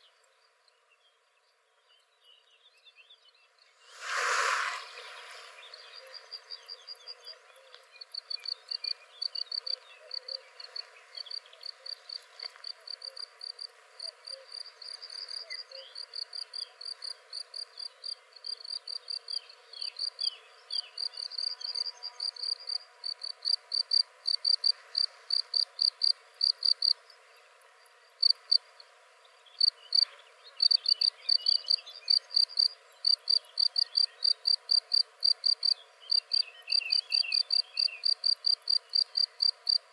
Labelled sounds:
Field Cricket (Gryllus campestris)
- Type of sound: song